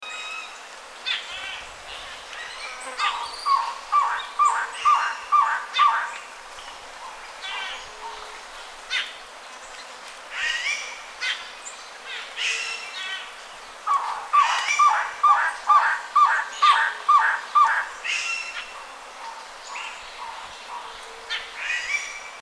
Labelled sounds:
Elegant Trogon (Trogon elegans)
- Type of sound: song
- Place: La Bajada, San Blas, Nayarit, Mexico
- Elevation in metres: 280
- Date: 2015-04-08 11:06